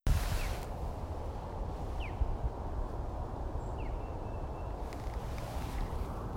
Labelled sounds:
Western Osprey (Pandion haliaetus)
- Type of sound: call
- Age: adult
- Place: Kenilworth Park & Aquatic Gardens (near Washington), District of Columbia, District of Columbia, United States
- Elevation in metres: 10
- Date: 2019-03-17 9:53